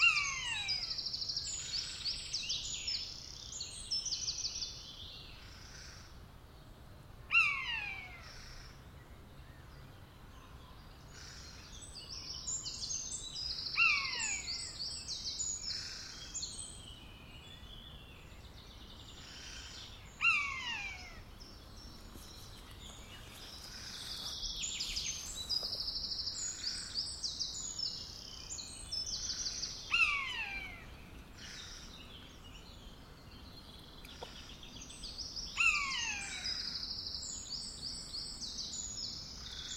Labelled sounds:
Common Buzzard (Buteo buteo)
- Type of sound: call